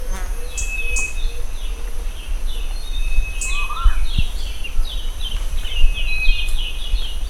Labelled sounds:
Bougainville Monarch (Monarcha erythrostictus)
- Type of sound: song
- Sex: male
- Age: adult
- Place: W Puriri, Autonomous Region of Bougainville, Papua New Guinea
- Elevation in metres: 1091
- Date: 2022-11-09 13:01